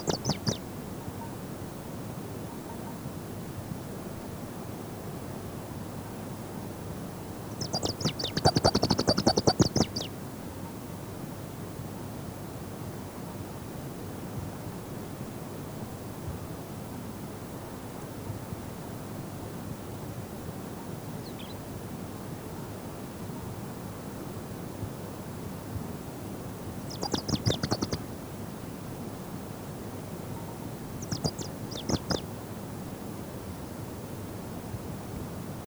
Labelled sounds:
Bright-rumped Yellow Finch (Sicalis uropigyalis)
- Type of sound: song